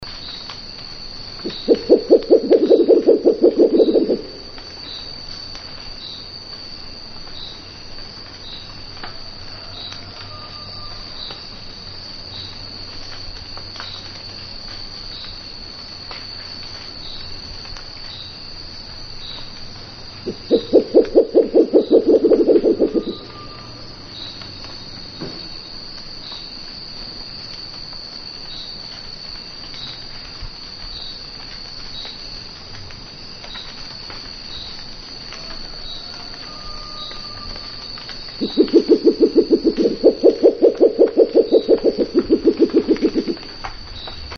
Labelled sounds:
Spectacled Owl (Pulsatrix perspicillata)
- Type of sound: song
- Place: Ubajara, Ceara, Brazil
- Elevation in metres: 850
- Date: 2013-05-18 03:30
- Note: Filter lowcut at 80-100Hz to take out excessive noise. Did not affect vocalization. The intervals between vocalizations were not shortened. Forest vegetation